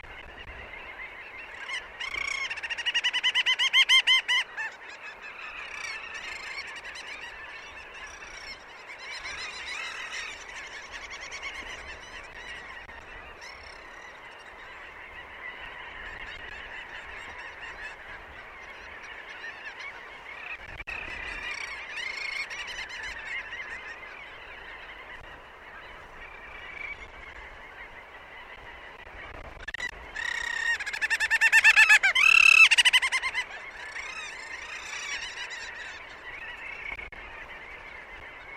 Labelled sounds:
Little Auk (Alle alle)
- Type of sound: call, flight call, song
- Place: Bjørndalen, Longyearbyen, Norway
- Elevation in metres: 200
- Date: 2014-06-02 04:00
- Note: H6 Telinga placed in breeding colony